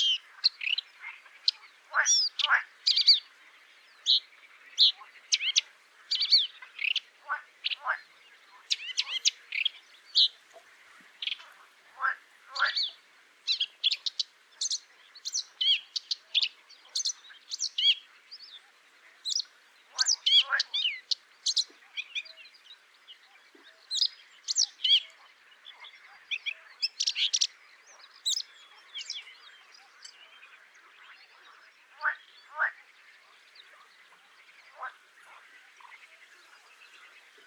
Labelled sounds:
Paddyfield Warbler (Acrocephalus agricola)
- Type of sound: song